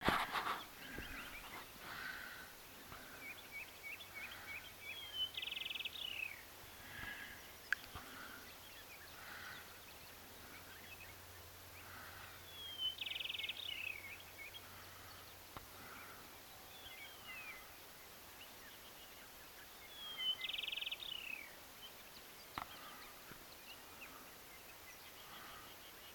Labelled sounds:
African Rock Pipit (Anthus crenatus)
- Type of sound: song
- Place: Zeekoegat mountain, Rouville, Free State, South Africa
- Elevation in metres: 1500
- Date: 2022-04-26 09:30